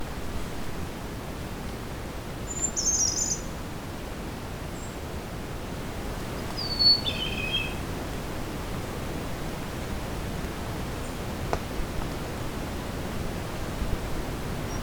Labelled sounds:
Black-billed Nightingale-Thrush (Catharus gracilirostris)
- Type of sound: song
- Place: Panama
- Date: 2009-08-17